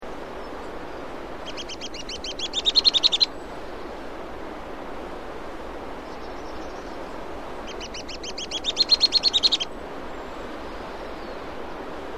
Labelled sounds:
Puna Thistletail (Asthenes helleri)
- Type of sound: song
- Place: Obrajes, 40 minutes downstream from Pelechuco, La Paz, Bolivia
- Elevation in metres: 3300
- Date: 1994-01-22 11:00